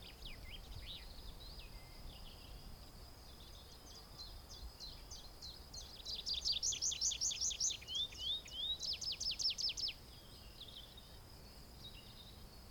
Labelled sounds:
Tree Pipit (Anthus trivialis)
- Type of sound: song